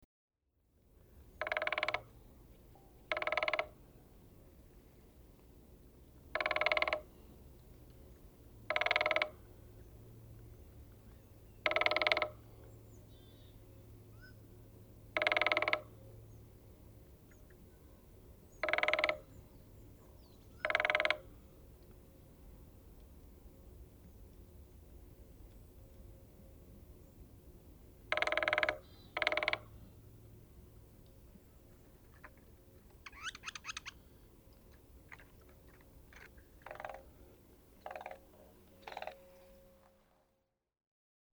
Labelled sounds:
Lesser Spotted Woodpecker (Dryobates minor)
- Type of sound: drumming
- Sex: male
- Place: Rotlia Stange, County of Hedmark, Norway
- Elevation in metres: 150
- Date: 2013-10-13 14:00